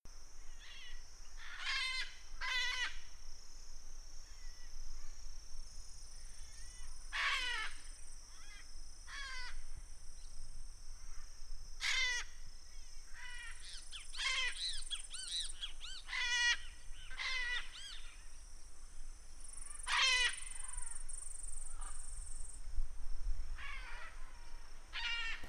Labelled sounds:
Blue-throated Macaw (Ara glaucogularis)
- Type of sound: flight call
- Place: Bolivia-, Bolivia
- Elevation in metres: 150
- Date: 2015-07-17 08:56
- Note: Ten birds in low flight